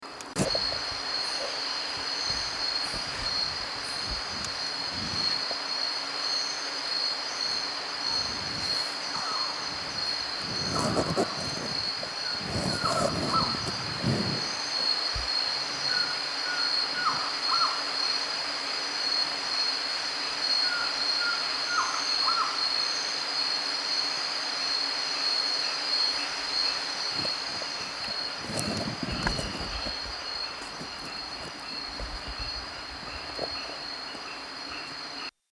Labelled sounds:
Romblon Hawk-Owl (Ninox spilonotus)
- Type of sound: call
- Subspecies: spilonota
- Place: Dobdoban, San Agustin, Philippines
- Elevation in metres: 50
- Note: more developed call